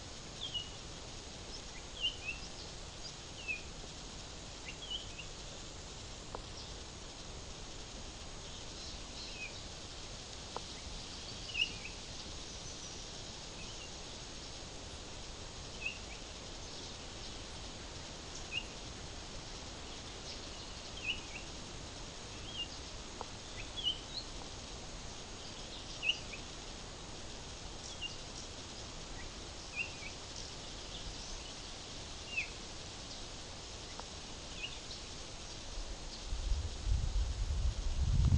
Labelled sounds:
Yellow Oriole (Icterus nigrogularis)
- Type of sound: song